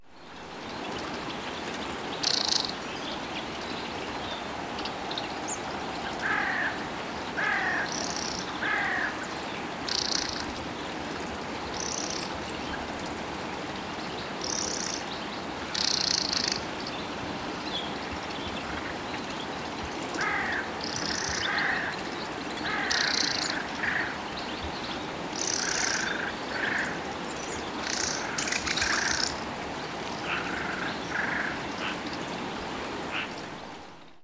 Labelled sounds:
Mistle Thrush (Turdus viscivorus)
- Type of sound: call
- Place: Gemeinde Bürserberg (near Bürserberg), Bludenz, Vorarlberg, Austria
- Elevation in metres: 800
- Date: 2022-11-20 14:00
- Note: ZOOM H4n Pro + NTG1 normalized -10db Mistle Thrush on an apple tree (distance 20m), excited, somewhere in the background another individual calling